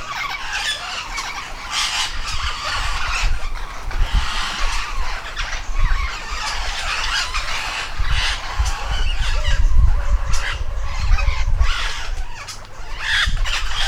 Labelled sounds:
Cuban Amazon (Amazona leucocephala)